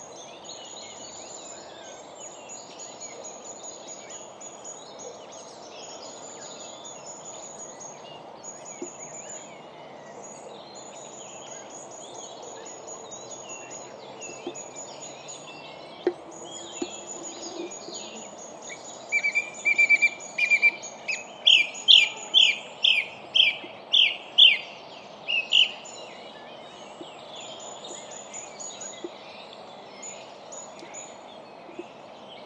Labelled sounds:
Song Thrush (Turdus philomelos)
- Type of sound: song